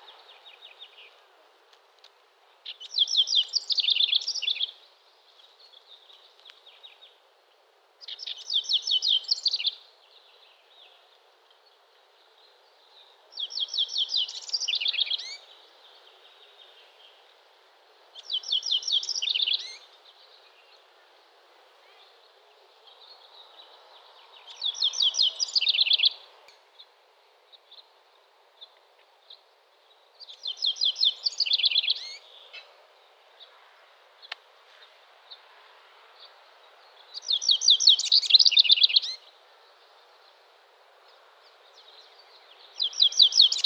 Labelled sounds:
House Wren (Troglodytes aedon)
- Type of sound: song